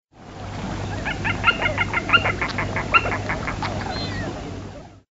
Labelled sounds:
Spot-flanked Gallinule (Porphyriops melanops)
- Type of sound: song
- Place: Saladillo, Buenos Aires, Argentina
- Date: 1984-12-30